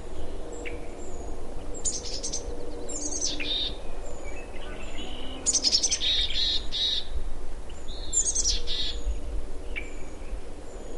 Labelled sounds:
Mountain Chickadee (Poecile gambeli)
- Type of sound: call